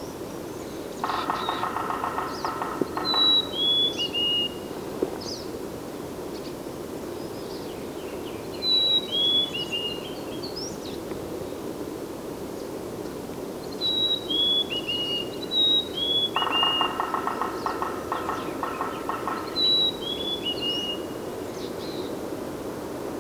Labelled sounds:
Mountain Chickadee (Poecile gambeli)
- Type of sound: song